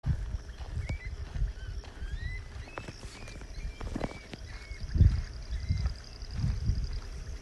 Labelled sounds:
Guira Cuckoo (Guira guira)
- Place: Magdalena, Magdalena, Provincia de Buenos Aires, Argentina
- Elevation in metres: 10
- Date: 2024-02-13 15:45